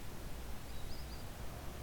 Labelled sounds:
Green Sandpiper (Tringa ochropus)
- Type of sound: nocturnal flight call
- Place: Gmina Dębica (near Dębica), Powiat dębicki, Podkarpackie, Poland
- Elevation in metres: 320
- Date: 2022-07-28 01:30